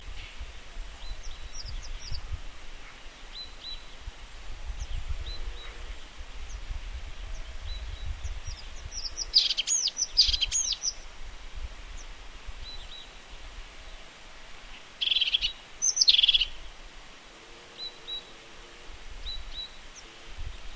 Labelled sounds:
European Crested Tit (Lophophanes cristatus)
- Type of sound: call, song
- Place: Fontenebro, Collado Villalba, Madrid, Spain
- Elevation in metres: 980
- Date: 2009-03-30 10:00